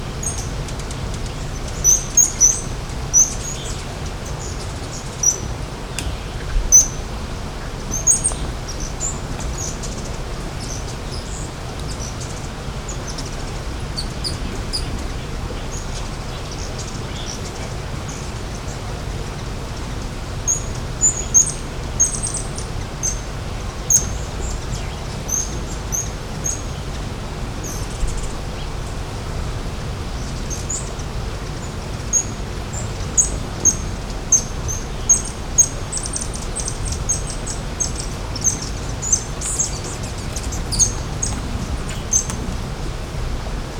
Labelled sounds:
Blue-throated Mountaingem (Lampornis clemenciae)
- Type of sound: call
- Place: Cave Creek Canyon, Southwestern Research Station, Portal, Cochise County, Arizona, United States
- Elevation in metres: 1600
- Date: 2018-08-22 08:30